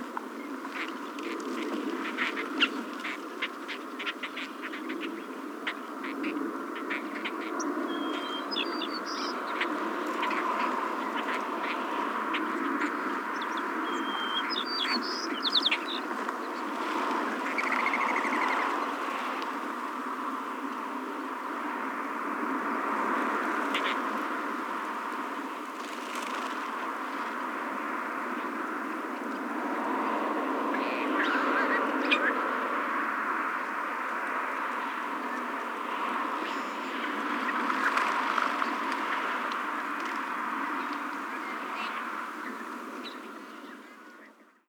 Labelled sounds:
Tricolored Blackbird (Agelaius tricolor)